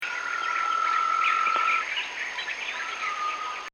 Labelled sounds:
Grauer's Warbler (Graueria vittata)
- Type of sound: call
- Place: School Trail, Ruhija, Bwindi Impenetrable Forest, Uganda
- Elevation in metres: 2305
- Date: 2010-06-16 11:00